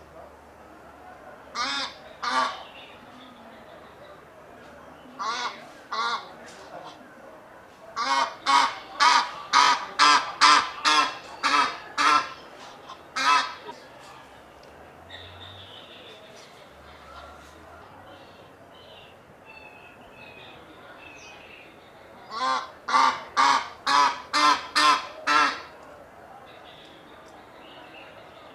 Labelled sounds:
Egyptian Goose (Alopochen aegyptiaca)
- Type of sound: call